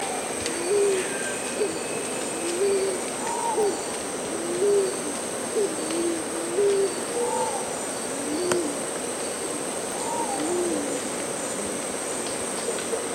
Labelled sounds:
Scaled Pigeon (Patagioenas speciosa)
- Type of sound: song
- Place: Rio Grande area, Bolivar 100 -, Venezuela
- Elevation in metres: 400
- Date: 2002-07-23 17:00